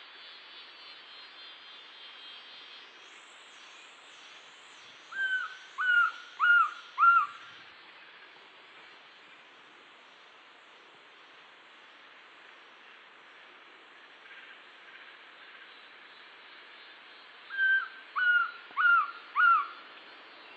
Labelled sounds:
Black-throated Trogon (Trogon rufus)
- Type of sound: song